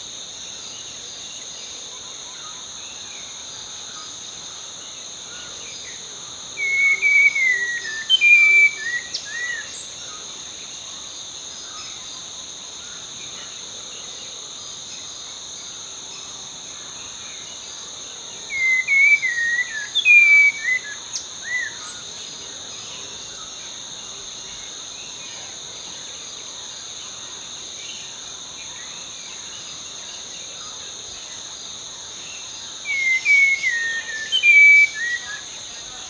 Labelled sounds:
Spot-winged Thrush (Geokichla spiloptera)
- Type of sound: song